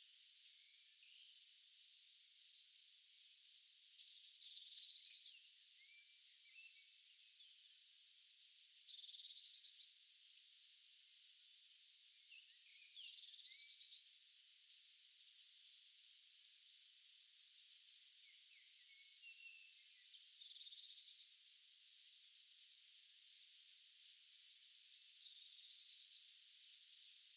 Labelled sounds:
Common Blackbird (Turdus merula)
- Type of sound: song